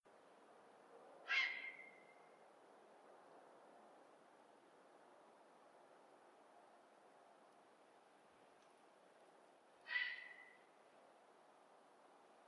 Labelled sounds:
Grey Heron (Ardea cinerea)
- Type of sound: nocturnal flight call
- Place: Reims, Marne, Grand Est, France
- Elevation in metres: 100
- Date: 2020-04-02 00:00